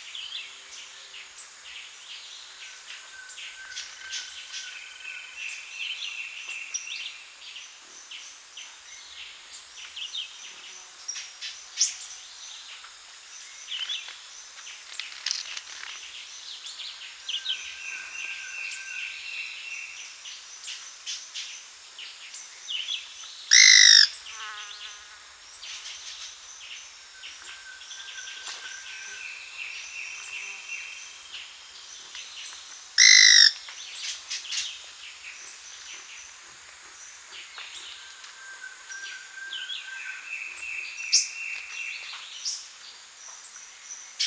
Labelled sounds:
Double-banded Pygmy Tyrant (Lophotriccus vitiosus)
- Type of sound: call